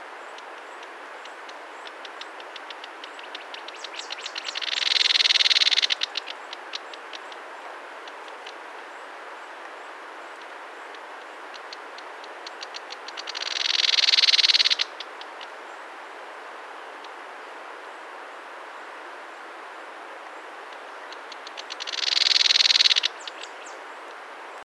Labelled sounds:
Striated Earthcreeper (Geocerthia serrana)